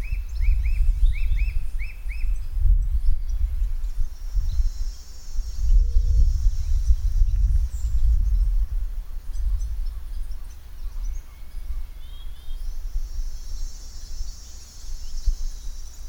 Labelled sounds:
Ornate Hawk-Eagle (Spizaetus ornatus)
- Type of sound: song